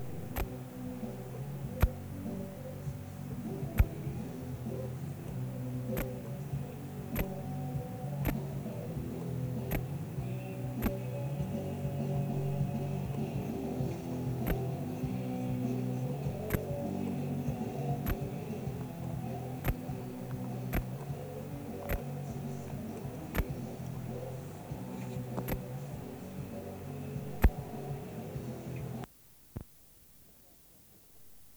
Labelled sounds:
Poecilimon inflatus
- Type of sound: calling song